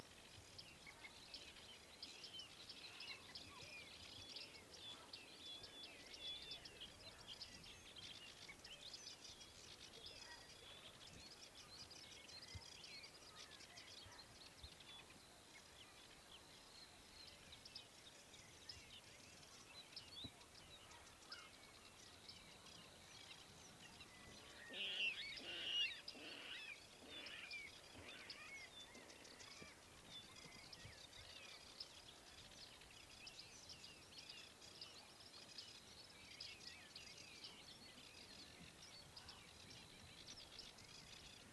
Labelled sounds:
Bearded Reedling (Panurus biarmicus)
- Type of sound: call
- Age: adult
- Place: Arrondissement d'Abbeville (near Noyelles-sur-Mer), Somme, Hauts-de-France, France
- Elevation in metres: 0
- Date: 2021-05-14 21:47